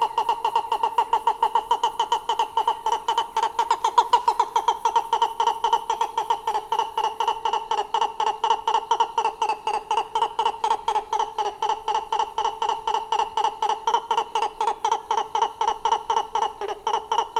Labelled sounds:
Great Blue Turaco (Corythaeola cristata)
- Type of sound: call